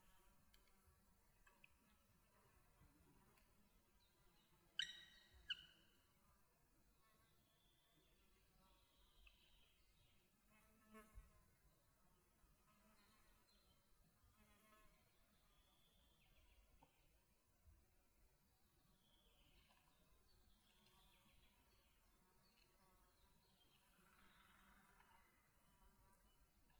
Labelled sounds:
Black Woodpecker (Dryocopus martius)
- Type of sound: flight call